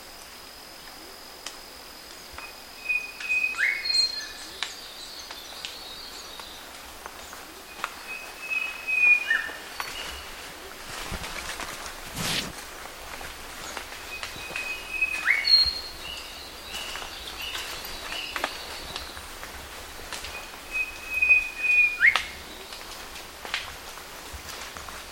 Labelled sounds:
Sulphur-vented Whistler (Pachycephala sulfuriventer)
- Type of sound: song
- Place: Gunung Ambang, Sulawesi, Indonesia
- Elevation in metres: 1300
- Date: 2013-09-24 10:00